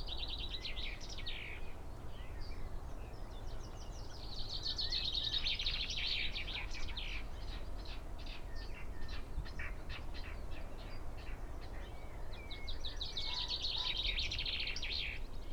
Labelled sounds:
Willow Warbler (Phylloscopus trochilus)
- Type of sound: song